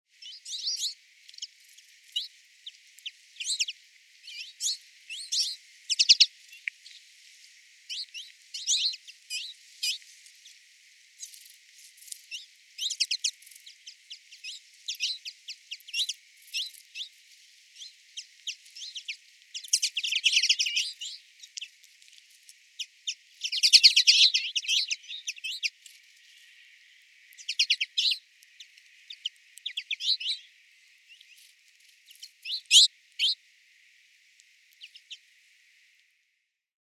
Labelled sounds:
Twite (Linaria flavirostris)
- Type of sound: call
- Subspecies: flavirostris
- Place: Gmina Cyców, łęczyński, Lubelskie, Poland
- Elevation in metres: 170
- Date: 2021-11-14 16:00
- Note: Usual flock of about 20 birds